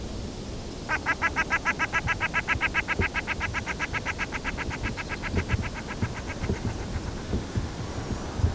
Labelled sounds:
Common Shelduck (Tadorna tadorna)
- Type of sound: call
- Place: Kilcoole marsh, Ireland
- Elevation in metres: 0
- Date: 2023-04-29 07:51